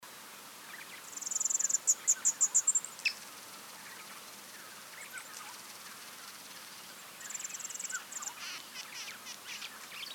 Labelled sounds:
Fire-fronted Bishop (Euplectes diadematus)
- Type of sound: song
- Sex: male
- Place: Sagala Lodge, Tsavo West, Kenya
- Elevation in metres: 600
- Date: 2018-12-07 16:15